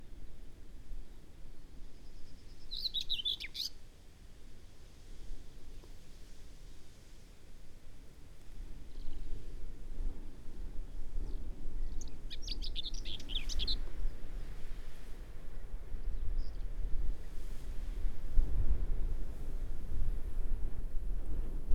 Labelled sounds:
Common Whitethroat (Curruca communis)
- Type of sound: song
- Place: Ryedale District (near West Lutton), North Yorkshire, England, United Kingdom
- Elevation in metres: 100
- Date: 2015-05-16 08:20